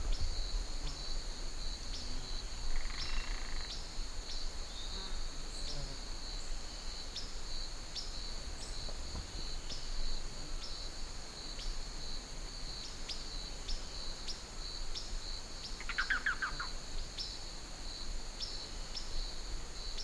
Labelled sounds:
Dark-billed Cuckoo (Coccyzus melacoryphus)
- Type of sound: call
- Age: adult
- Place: Orquidea del Manu, Abuná, Departamento de Pando, Bolivia
- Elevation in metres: 140
- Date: 2021-10-02 17:40